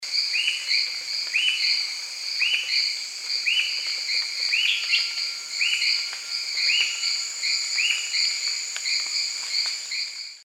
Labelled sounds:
Squirrel Cuckoo (Piaya cayana)
- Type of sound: song
- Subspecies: hellmayri
- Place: Cristalino Jungle Lodge, MT, Brazil
- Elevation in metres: 250
- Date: 2000-09-14 16:01